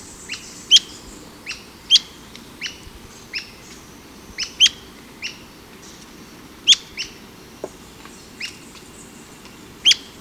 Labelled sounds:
Ferruginous Antbird (Drymophila ferruginea)
- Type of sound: call